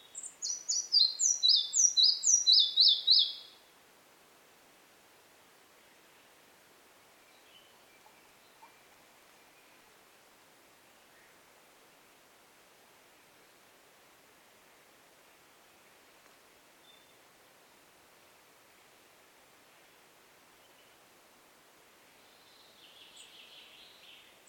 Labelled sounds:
Red-breasted Flycatcher (Ficedula parva)
- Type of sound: song